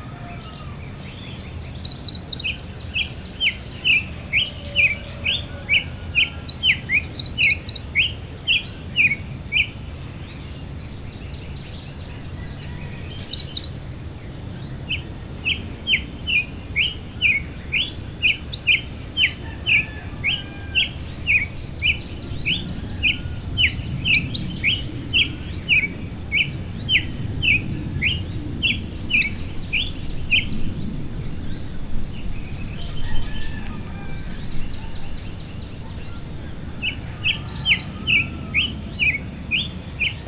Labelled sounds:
Slate-throated Whitestart (Myioborus miniatus)
- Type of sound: song